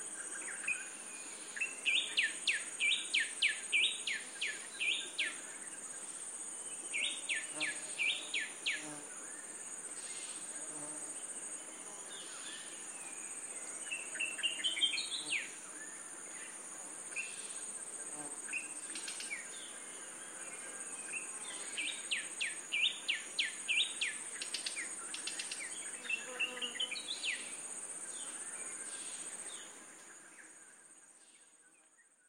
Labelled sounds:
Black-and-white Shrike-flycatcher (Bias musicus)
- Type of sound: song